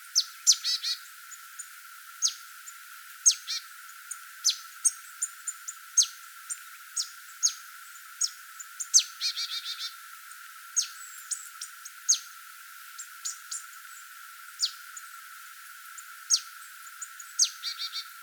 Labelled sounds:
Marsh Tit (Poecile palustris)
- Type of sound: call